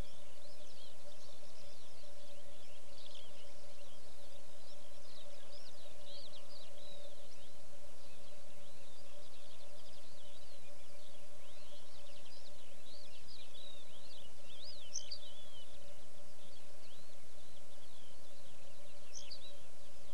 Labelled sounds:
Tawny Pipit (Anthus campestris)